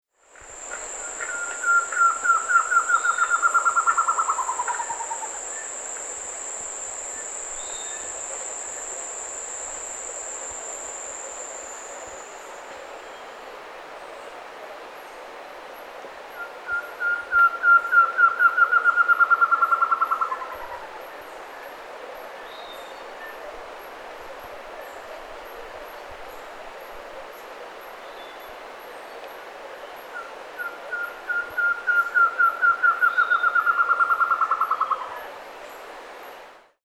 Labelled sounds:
White-tailed Trogon (Trogon chionurus)
- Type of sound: song
- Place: RNA El Paujil, Santander, Colombia
- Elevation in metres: 310
- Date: 2011-02-02 08:00